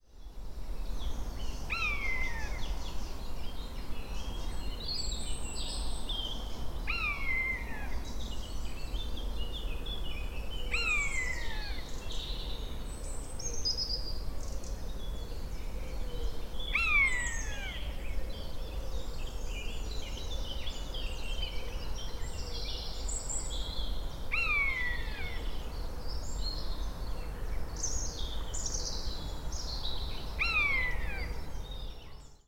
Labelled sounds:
Common Buzzard (Buteo buteo)
- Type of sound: call
- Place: near Donaghadee, Ards and North Down, Northern Ireland, United Kingdom
- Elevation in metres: 20
- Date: 2022-03-28 07:00